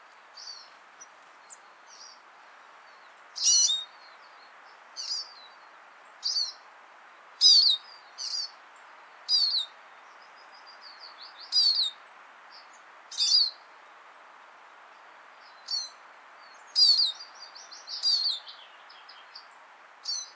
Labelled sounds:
Eurasian Siskin (Spinus spinus)